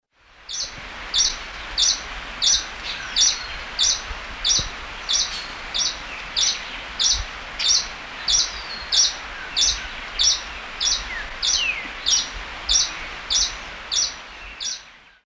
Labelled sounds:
Long-billed Hermit (Phaethornis longirostris)
- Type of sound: song
- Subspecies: baroni
- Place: Loja: below Guaiquichuma, Ecuador
- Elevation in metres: 750